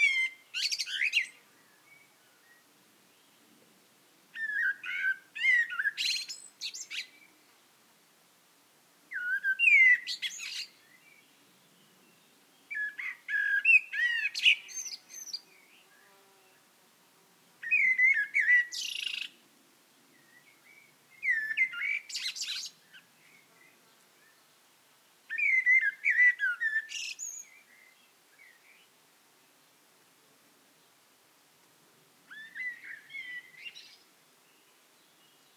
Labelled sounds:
Common Blackbird (Turdus merula)
- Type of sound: song